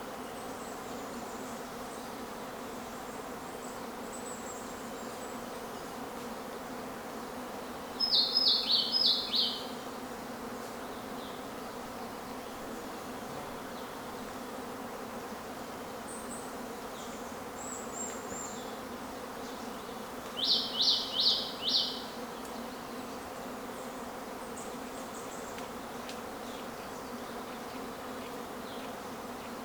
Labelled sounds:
Eastern Crowned Warbler (Phylloscopus coronatus)
- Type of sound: song